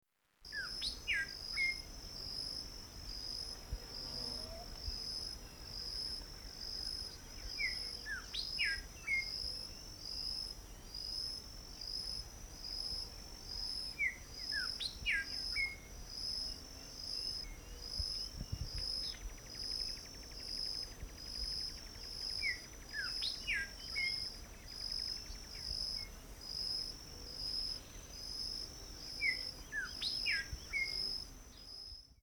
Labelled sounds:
Olivaceous Saltator (Saltator olivascens)
- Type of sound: song
- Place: Panato - Awala - French Guiana, French Guiana
- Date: 2008-07-24 8:00